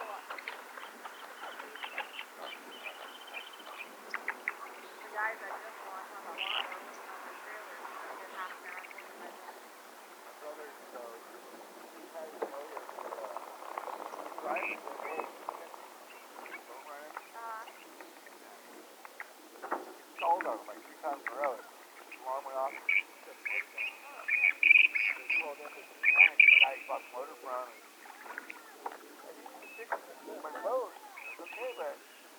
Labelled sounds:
Western Grebe (Aechmophorus occidentalis)
- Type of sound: song